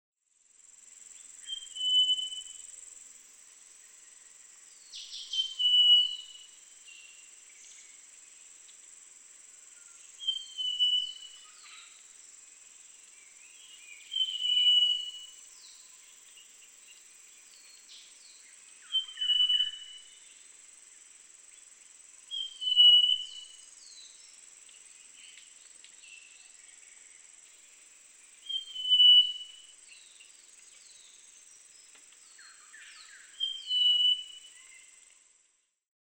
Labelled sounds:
Rufous-winged Philentoma (Philentoma pyrhoptera)
- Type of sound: song
- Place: Deremakot forest reserve, Sabah, Borneo, Malaysia
- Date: 2017-02-09 09:00